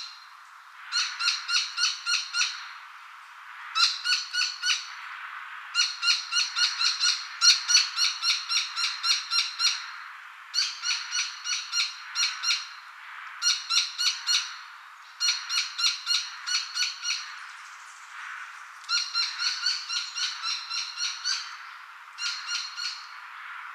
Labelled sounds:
Gila Woodpecker (Melanerpes uropygialis)
- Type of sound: call